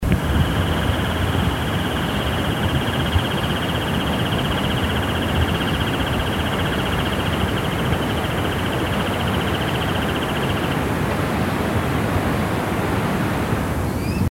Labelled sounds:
Chusquea Tapaculo (Scytalopus parkeri)
- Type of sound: song, nv
- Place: Azuay: upper Gualaceo-Limón road, Ecuador
- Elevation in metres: 3000
- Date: 1987-06-21